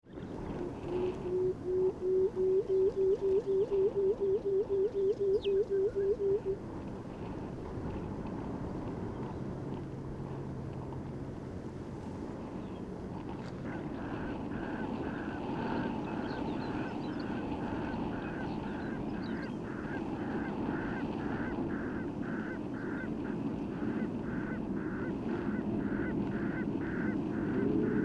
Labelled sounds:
Pectoral Sandpiper (Calidris melanotos)
- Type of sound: call, song
- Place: Barrow, North Slope Borough, Alaska, United States
- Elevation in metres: 0
- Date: 2017-06-13 15:08